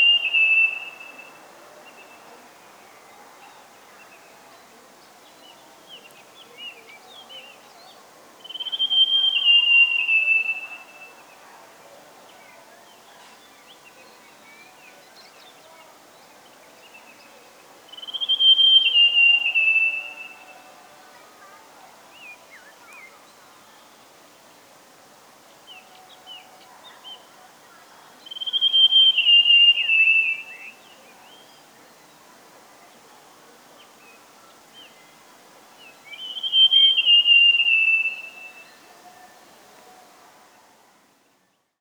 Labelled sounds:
Black-headed Sibia (Heterophasia desgodinsi)
- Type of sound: song